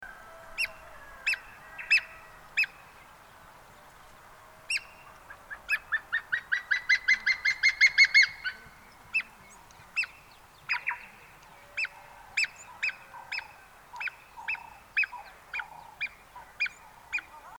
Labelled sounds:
Bradfield's Hornbill (Lophoceros bradfieldi)
- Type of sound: call
- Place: Road to Sioma-Ngwezi NP, Sioma, Western Province, Zambia
- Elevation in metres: 1000
- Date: 2022-10-19 07:00